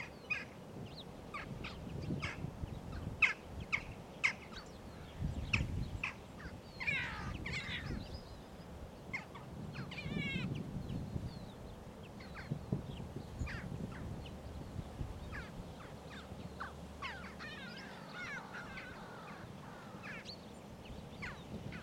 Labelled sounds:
Western Jackdaw (Coloeus monedula)
- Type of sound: flight call
- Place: La Hague, Manche, Normandie, France
- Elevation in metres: 80
- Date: 2021-10-23 11:00